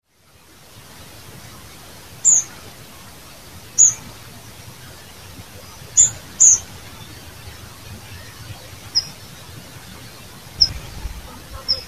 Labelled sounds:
Tree Pipit (Anthus trivialis)
- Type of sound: call
- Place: Slivata, Strelcha, Pazardzhik Province, Bulgaria
- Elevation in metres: 700
- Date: 2015-09-20 17:14